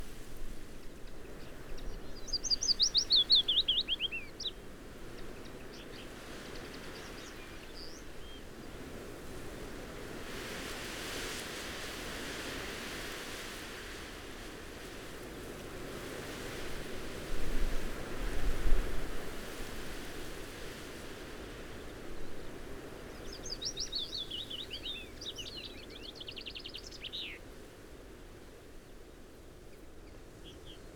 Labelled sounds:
Willow Warbler (Phylloscopus trochilus)
- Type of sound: song
- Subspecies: trochilus
- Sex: male
- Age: adult
- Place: Ryedale District (near Helperthorpe), North Yorkshire, England, United Kingdom
- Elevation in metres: 80
- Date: 2020-06-27 08:28
- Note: Willow warbler song ... dpa 4060s in parabolic to MIxPre3 ... not edited ... background noise